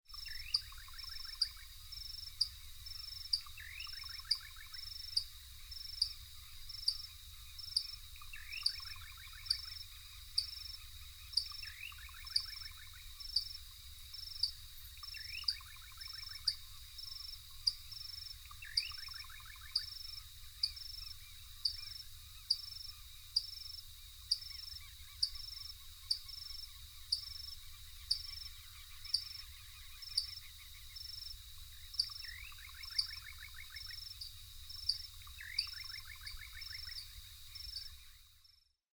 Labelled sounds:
Scissor-tailed Nightjar (Hydropsalis torquata)
- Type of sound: call
- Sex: male
- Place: São josé dos Campos/SP, Brazil
- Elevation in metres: 700
- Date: 2012-02-04 19:00